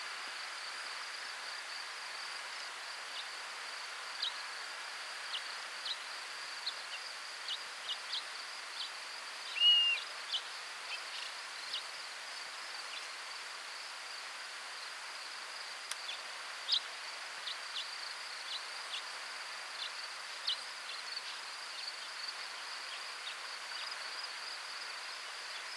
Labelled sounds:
Ferruginous Hawk (Buteo regalis)
- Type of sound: begging call
- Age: juvenile
- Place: Big Butter Creek Lane, Morrow County, Oregon, United States
- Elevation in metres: 440
- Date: 2022-06-15 15:25